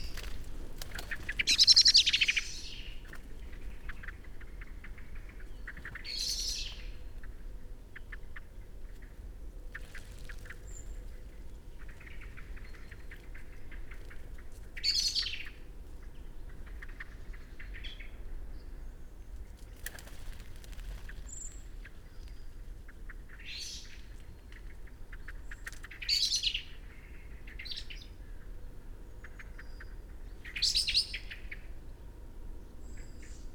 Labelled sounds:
Common Blackbird (Turdus merula)
- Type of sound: alarm call, call, flight call
- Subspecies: merula
- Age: adult
- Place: Ryedale District, (near West Lutton), North Yorkshire, England, United Kingdom
- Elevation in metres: 100
- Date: 2019-11-25 09:02
- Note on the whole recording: Blackbird call ... parabolic ... not filtered ... background noise